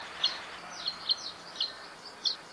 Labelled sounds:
Red Crossbill (Loxia curvirostra)
- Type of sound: call
- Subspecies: poliogyna
- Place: Agouim, Ouarzazate Province, Souss-Massa-Draa, Morocco
- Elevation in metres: 1700
- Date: 2012-04-30 06:00